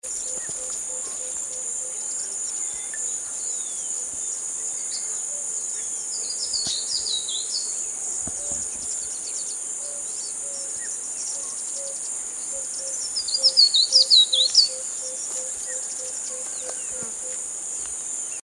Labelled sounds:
Blue-spotted Wood Dove (Turtur afer)
- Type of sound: song
- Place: Antwikwaa, Kakum National Park, Ghana
- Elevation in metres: 200
- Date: 2010-03-04
- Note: Captured the end then a full song. Green Crombec singing over the song